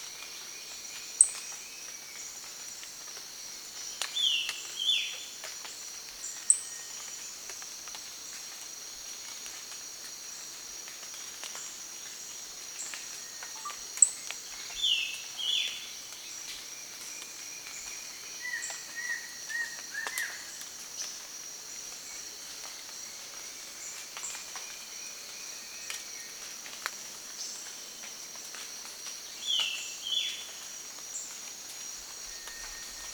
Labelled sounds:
Ringed Antpipit (Corythopis torquatus)
- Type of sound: song